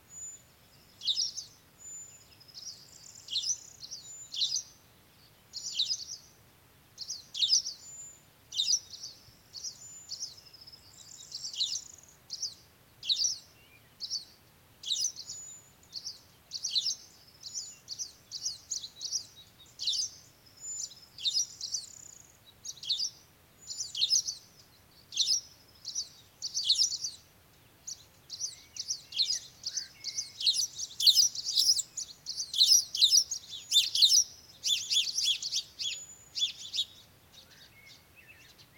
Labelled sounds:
Spanish Sparrow (Passer hispaniolensis)
- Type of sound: call